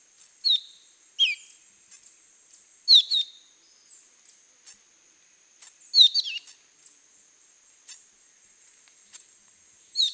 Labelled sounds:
Red-billed Pied Tanager (Lamprospiza melanoleuca)